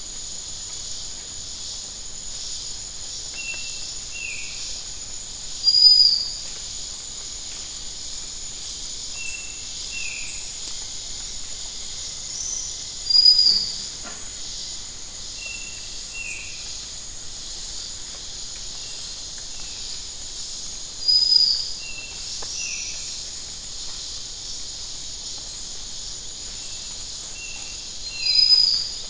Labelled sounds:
Berlepsch's Tinamou (Crypturellus berlepschi)
- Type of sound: song